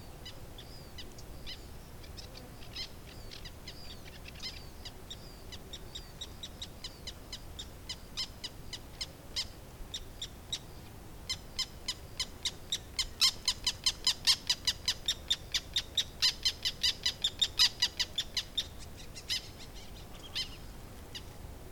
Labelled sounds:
Black Tern (Chlidonias niger)
- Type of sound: alarm call